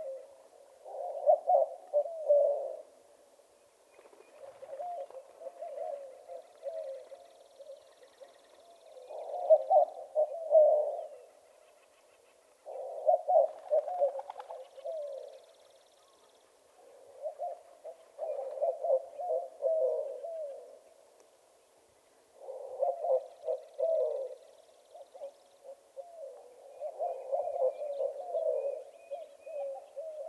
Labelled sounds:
White-winged Dove (Zenaida asiatica)
- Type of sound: song